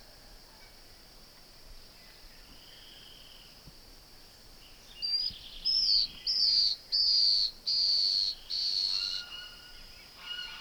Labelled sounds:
Scaled Antbird (Drymophila squamata)
- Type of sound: song